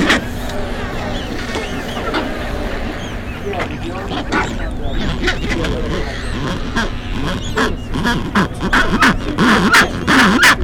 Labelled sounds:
Chinstrap Penguin (Pygoscelis antarcticus)